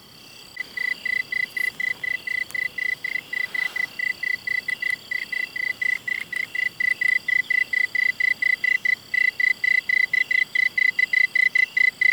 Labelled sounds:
Oecanthus filiger
- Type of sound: calling song
- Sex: male
- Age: adult
- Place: Bench Sheko, Ethiopia
- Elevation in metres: 1340
- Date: 2015-04-16 20:08